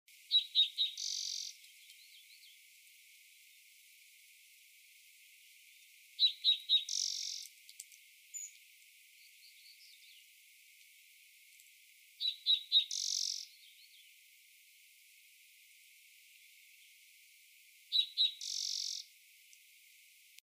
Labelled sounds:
Spotted Towhee (Pipilo maculatus)
- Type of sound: song
- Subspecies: montanus
- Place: South Fork Cave Creek Canyon, Chiricahua Mountains, Cochise County, Arizona, United States
- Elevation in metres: 1700
- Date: 2008-05-24
- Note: loud stream largely removed